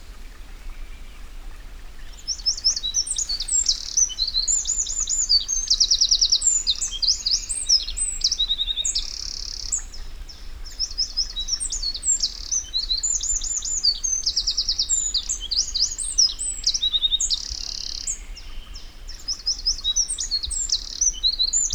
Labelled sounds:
Eurasian Wren (Troglodytes troglodytes)
- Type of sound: song